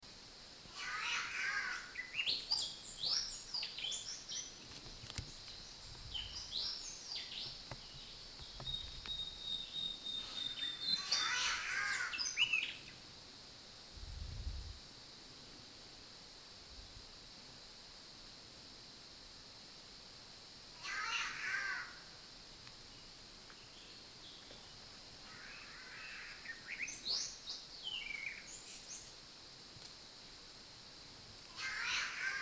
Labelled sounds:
Spotted Catbird (Ailuroedus maculosus)
- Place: Mt. Lewis, Julatten, Queensland, Australia
- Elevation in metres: 1000
- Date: 2021-04-08 10:00
- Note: Two birds calling repeatedly in the rainforest